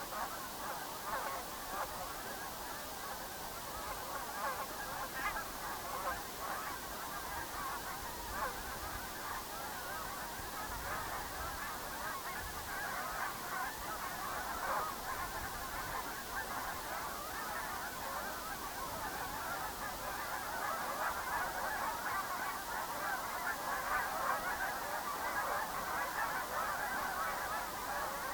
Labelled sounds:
Snow Goose (Anser caerulescens)
- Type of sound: call